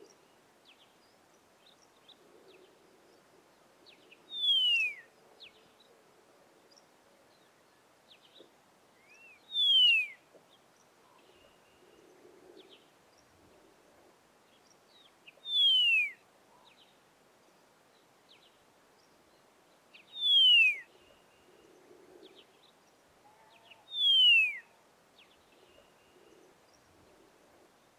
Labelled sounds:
Karoo Long-billed Lark (Certhilauda subcoronata)
- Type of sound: call